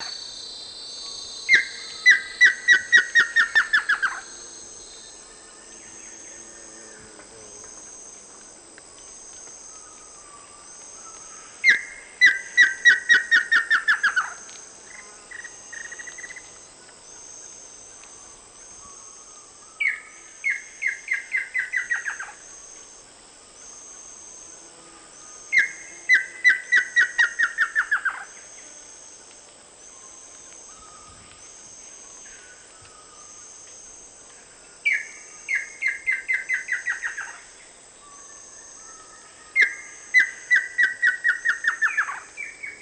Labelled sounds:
White-lined Antbird (Myrmoborus lophotes)
- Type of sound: song
- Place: Madre de Dios, CICRA-Los Amigos Research Station, Peru
- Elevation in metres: 280
- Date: 2010-08-20
- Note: in second growth at edge of lowland tropical forest; Field Number: JRS 043